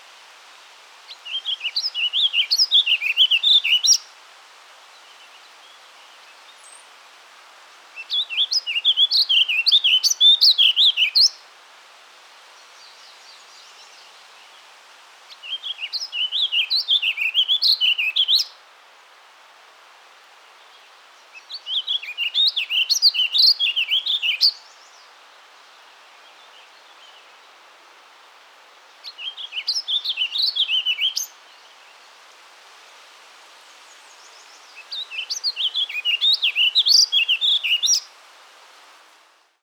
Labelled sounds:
Warbling Vireo (Vireo gilvus)
- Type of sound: song